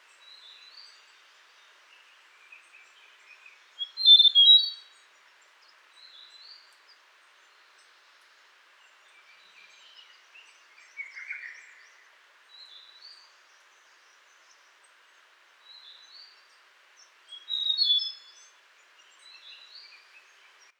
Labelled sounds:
White-tailed Robin (Myiomela leucura)
- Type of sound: song